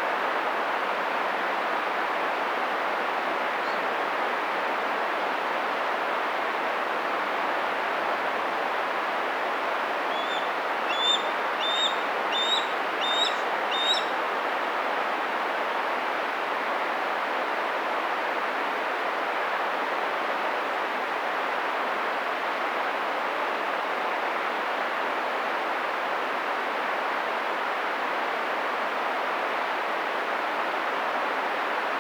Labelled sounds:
Harris's Hawk (Parabuteo unicinctus)